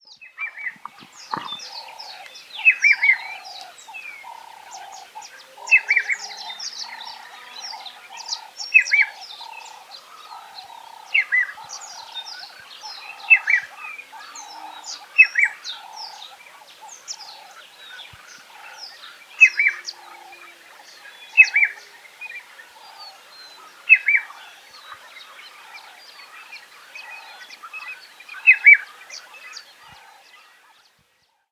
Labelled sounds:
Red-faced Mousebird (Urocolius indicus)
- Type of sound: call
- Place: Lichtenburg, Ngaka Modiri Molema, North West, South Africa
- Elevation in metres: 1500
- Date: 2018-03-08 05:30
- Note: Flock calling